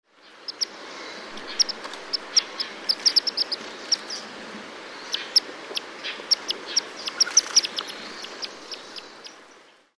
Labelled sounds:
African Silverbill (Euodice cantans)
- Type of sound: call
- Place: Wadi Darbat, Dhofar, Oman
- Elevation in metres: 280
- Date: 2014-01-04 10:17
- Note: Small flock of birds foraging in low strata of riverine forest, close to waters edge.. Recording Equipment: Telinga Pro 7 Stereo Dat Mic, Sounddevices 702